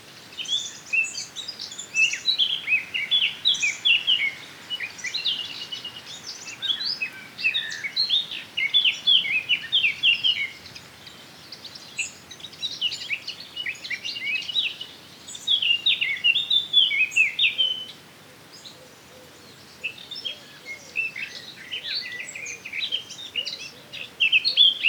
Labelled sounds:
Eurasian Blackcap (Sylvia atricapilla)
- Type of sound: song